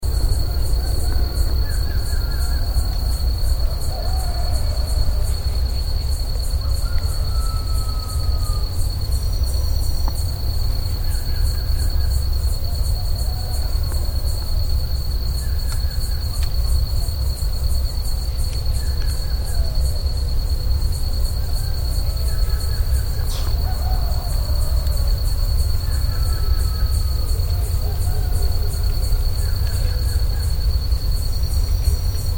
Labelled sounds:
Variable Antshrike (Thamnophilus caerulescens)
- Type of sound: song
- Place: Bragança Paulista, Atibaia, São Paulo, Brazil
- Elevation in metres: 850
- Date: 2014-02-06 06:30